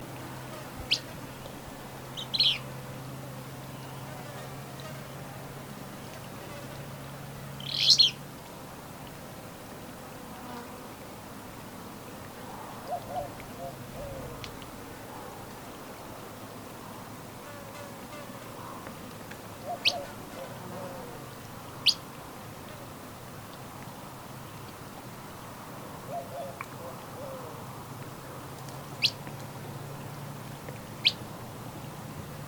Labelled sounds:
Willow Flycatcher (Empidonax traillii)
- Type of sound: call, song
- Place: Estero Santa Cruz, Sonora, Mexico
- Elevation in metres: 0
- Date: 2014-05-18 08:30
- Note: Calling from Black Mangroves in response to playback